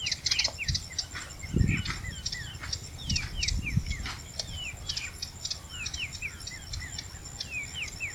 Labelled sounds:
Paddyfield Warbler (Acrocephalus agricola)
- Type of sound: call
- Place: Panchanandapur IBA, Malda, West Bengal, India
- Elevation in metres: 30
- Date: 2021-01-04 09:46